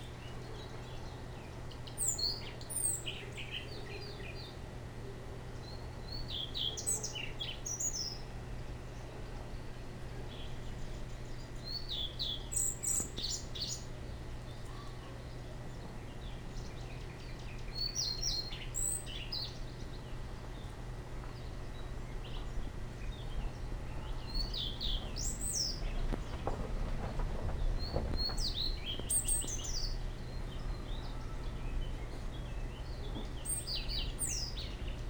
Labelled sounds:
Common Redstart (Phoenicurus phoenicurus)
- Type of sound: song